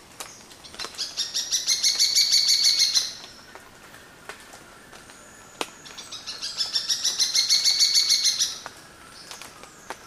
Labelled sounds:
Uniform Treehunter (Thripadectes ignobilis)
- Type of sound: song